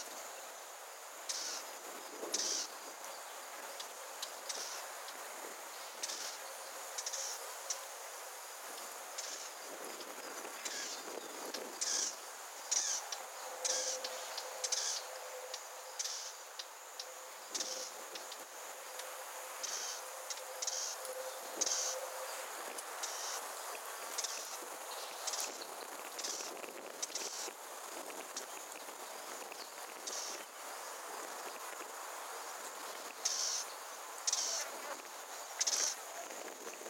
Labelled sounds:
Arabian Warbler (Curruca leucomelaena)
- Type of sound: call